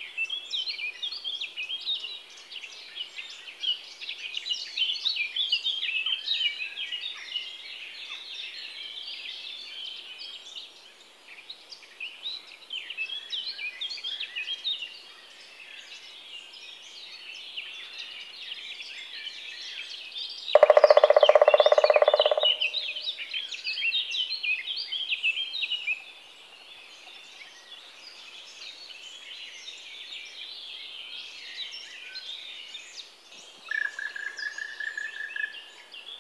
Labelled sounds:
Black Woodpecker (Dryocopus martius)